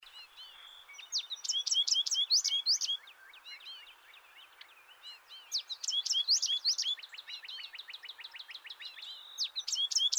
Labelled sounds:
American Goldfinch (Spinus tristis)
- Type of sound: call, song
- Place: Upper Moreland Township (near Bryn Athyn), Montgomery County, Pennsylvania, United States
- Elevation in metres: 80
- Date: 2019-04-25 06:30